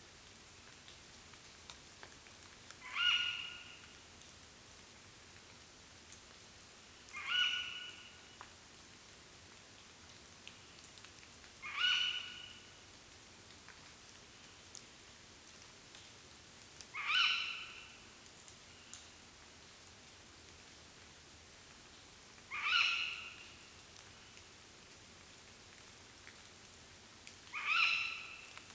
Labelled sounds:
Tawny Owl (Strix aluco)